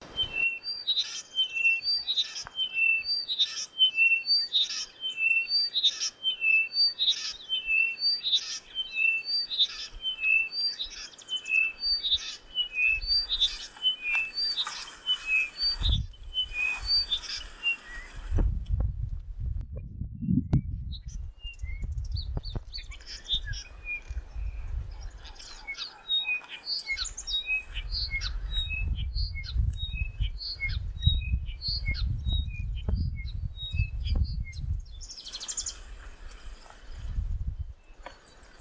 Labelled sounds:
Black-lored Cisticola (Cisticola nigriloris)
- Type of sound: call, duet, song, subsong
- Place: en route to Sikuni Camp, Udzungwa mts, Tanzania
- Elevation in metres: 1800
- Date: 2015-09-14 10:30